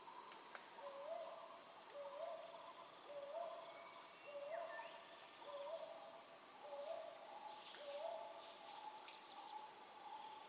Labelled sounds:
Brown Hawk-Owl (Ninox scutulata)
- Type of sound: song
- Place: Bu Fai, Prachantakham District, Prachin Buri, Thailand
- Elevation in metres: 800
- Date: 2023-03-15 20:00